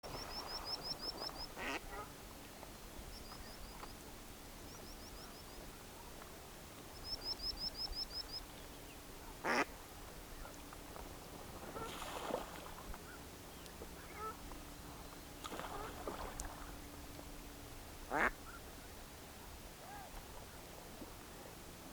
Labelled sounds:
Mallard (Anas platyrhynchos)
- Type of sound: call
- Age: adult
- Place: Tonya Avangardnaya, Kamyzyaksky District, Astrakhan Oblast, Russian Federation
- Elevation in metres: -30
- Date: 2023-09-08 19:00